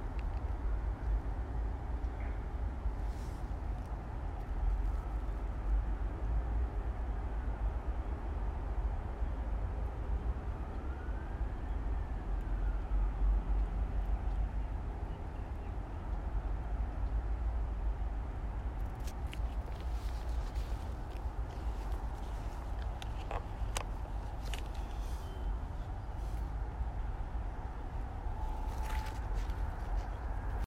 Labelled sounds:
Blunt-winged Warbler (Acrocephalus concinens)
- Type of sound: alarm call